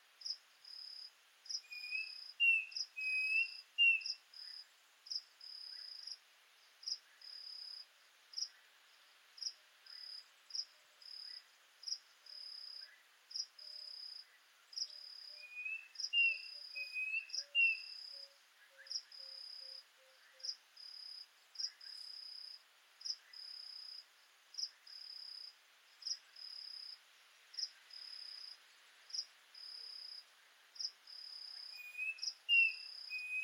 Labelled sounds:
Klaas's Cuckoo (Chrysococcyx klaas)
- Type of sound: song